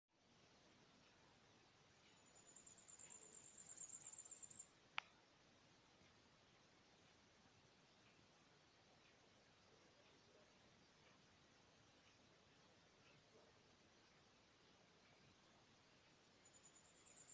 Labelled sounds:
Common Firecrest (Regulus ignicapilla)
- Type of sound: song
- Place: Saint-Quay-Portrieux, Côtes-d'Armor, Bretagne, France
- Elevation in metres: 40
- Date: 2017-06-13 20:30
- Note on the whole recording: (Aussi) Goéland argenté (Larus argentatus) · call